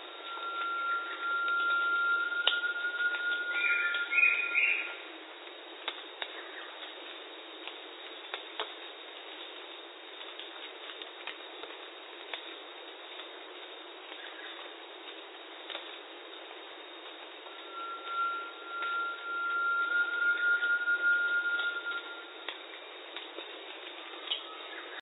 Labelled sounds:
Brazilian Tinamou (Crypturellus strigulosus)
- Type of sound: song